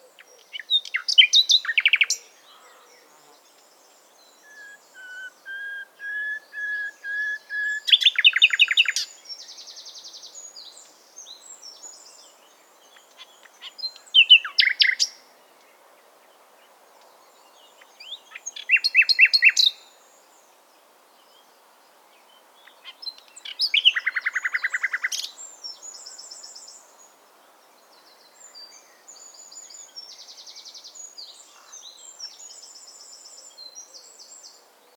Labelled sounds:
Common Nightingale (Luscinia megarhynchos)
- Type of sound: song